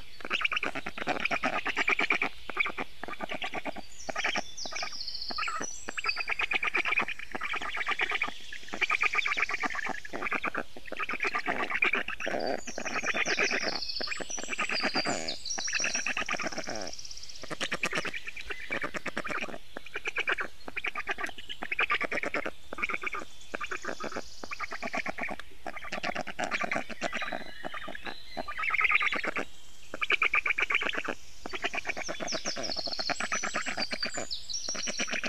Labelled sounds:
Black Stork (Ciconia nigra)